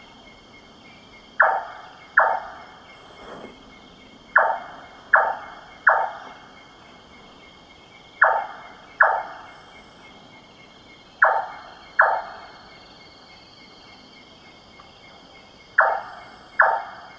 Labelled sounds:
Large-tailed Nightjar (Caprimulgus macrurus)
- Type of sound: song